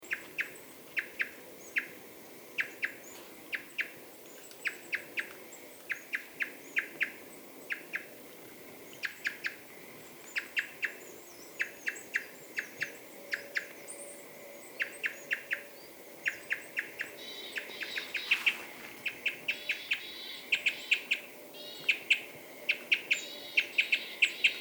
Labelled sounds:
Parrot Crossbill (Loxia pytyopsittacus)
- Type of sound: call
- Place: Stange, Hedmark, Norway
- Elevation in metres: 150
- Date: 2022-01-04 12:34